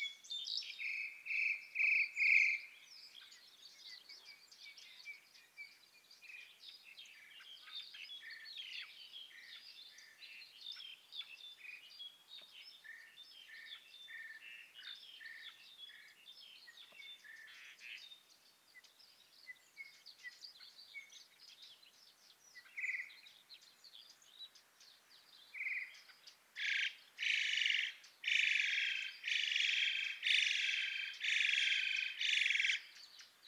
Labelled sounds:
Black-collared Starling (Gracupica nigricollis)